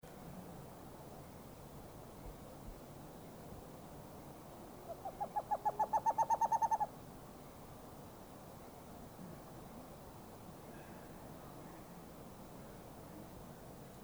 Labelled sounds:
Western Screech Owl (Megascops kennicottii)
- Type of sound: call
- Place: Davis, Yolo County, California, United States
- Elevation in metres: 20
- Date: 2016-03-22 19:45